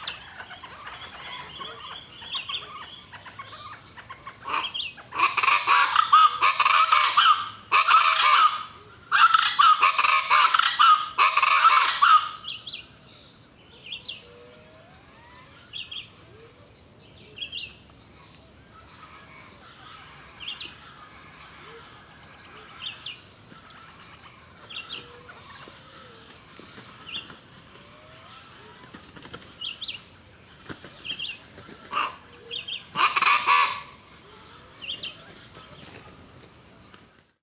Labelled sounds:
Rufous-vented Chachalaca (Ortalis ruficauda)
- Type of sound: call